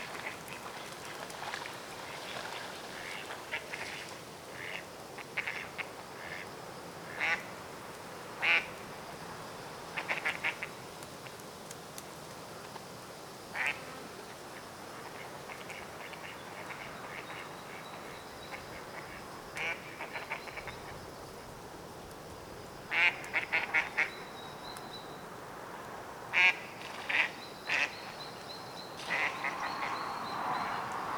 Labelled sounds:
Mallard (Anas platyrhynchos)
- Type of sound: call
- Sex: female, male
- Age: juvenile
- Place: Conceição de Tavira, Tavira, Faro, Portugal
- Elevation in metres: 90
- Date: 2019-03-23 17:20
- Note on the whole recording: Gravador / Recorder - Zoom H1n - Microfones imbutidos - Built-in microphones Gravação feita num pequeno lago. / Recorded in a small lake